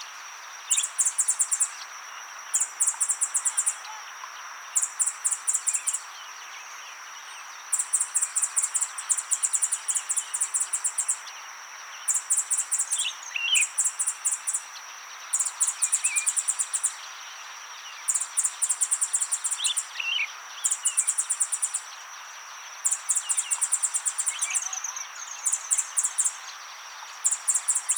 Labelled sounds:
Red Fody (Foudia madagascariensis)
- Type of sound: song